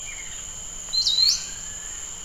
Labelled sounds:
Forest Elaenia (Myiopagis gaimardii)
- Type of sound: call
- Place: Pantanal, Porto Jofre area, Mato Grosso, Brazil
- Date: 2005-07-29 12:00
- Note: ID certainty 100%. (Archiv. tape 377 side B track 17 seq. A)